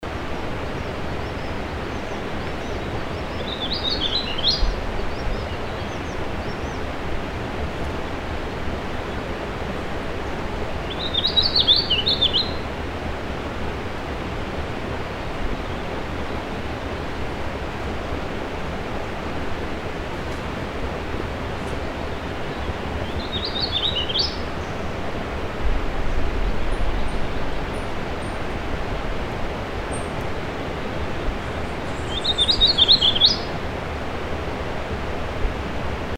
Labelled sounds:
Brown-capped Vireo (Vireo leucophrys)
- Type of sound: song
- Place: Onzaga road near Soata, Boyaca, Colombia
- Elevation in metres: 2700
- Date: 2018-07-12 06:44